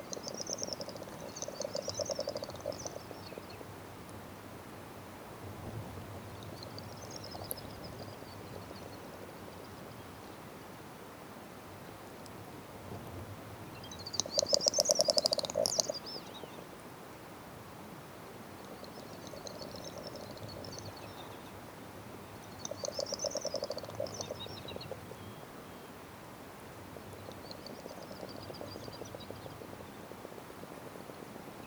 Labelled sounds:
Great Snipe (Gallinago media)
- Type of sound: song